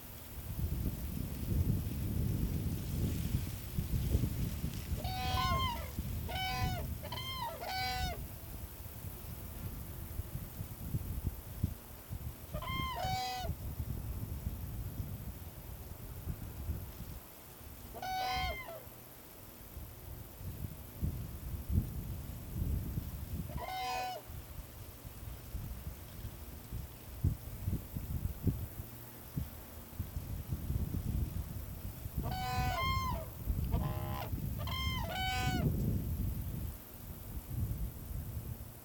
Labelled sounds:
Common Crane (Grus grus)
- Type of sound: call
- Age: adult
- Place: Gmina Rydzyna (near Tarnowałąka), leszczyński, Greater Poland Voivodeship, Poland
- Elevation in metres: 80
- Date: 2021-09-08 11:30
- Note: Large meadows complex in a small river valley. 2 adults with 1 juvenile. Windy. Recorder Zoom H5+ Sennheisser MKE 600. No edit